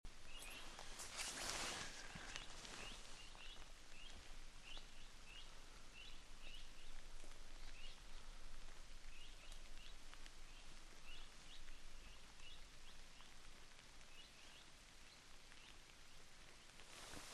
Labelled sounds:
Black-winged Parrot (Hapalopsittaca melanotis)
- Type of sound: call
- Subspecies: peruviana
- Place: Huánuco: Paty Trail, Peru
- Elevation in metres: 2300
- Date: 2016-08-06 08:00
- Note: Small group (< 10 individuals) flying over very high